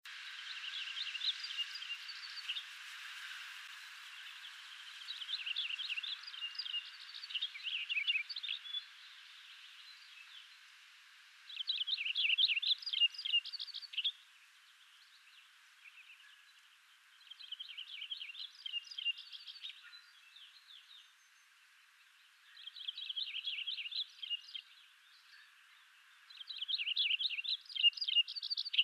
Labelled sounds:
Cassin's Finch (Haemorhous cassinii)
- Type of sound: imitation, song, mimicry/imitation
- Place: Wheeler Peak CG, Great Basin NP, Nevada, United States
- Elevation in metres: 3000
- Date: 2018-06-07 20:03